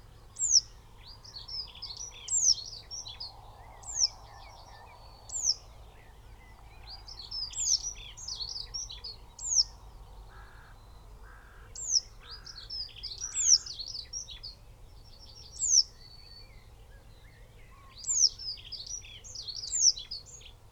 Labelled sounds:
Western Yellow Wagtail (Motacilla flava)